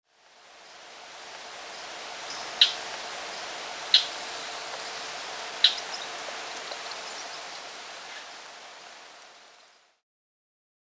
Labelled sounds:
Mountain Shrike (Lanius validirostris)
- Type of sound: call
- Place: Mount Polis, Luzon, Philippines